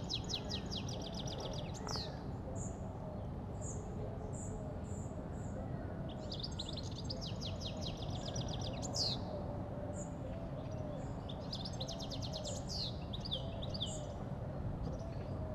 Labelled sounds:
European Goldfinch (Carduelis carduelis)
- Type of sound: song